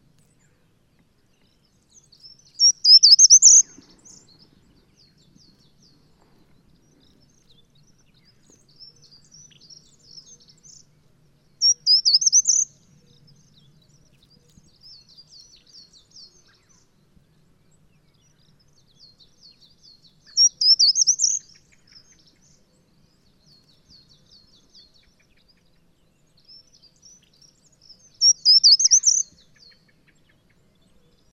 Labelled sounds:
Short-toed Treecreeper (Certhia brachydactyla)